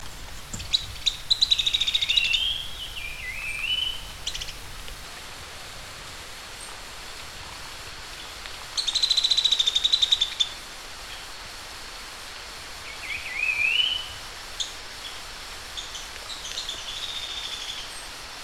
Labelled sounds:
Mottle-cheeked Tyrannulet (Phylloscartes ventralis)
- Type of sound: call
- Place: Algulhas Negras road, Rio de Janeiro, Brazil
- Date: 2004-07-31 09:00
- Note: ID certainty 100%. (Archiv. tape 328 side B track 28 seq. A)